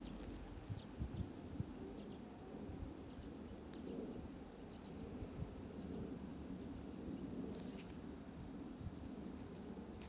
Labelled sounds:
Common Redpoll (Acanthis flammea)
- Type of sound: flight call
- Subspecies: flammea
- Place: Katowice Voivodeship (near Katowice), Katowice, Województwo Śląskie, Poland
- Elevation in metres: 280
- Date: 2023-12-06 11:05